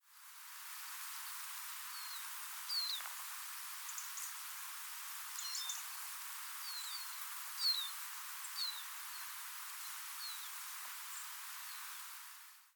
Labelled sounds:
Eurasian Siskin (Spinus spinus)
- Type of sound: flight call
- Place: Ventotene, Province of Latina, Lazio, Italy
- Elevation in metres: 60
- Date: 2021-10-29 08:36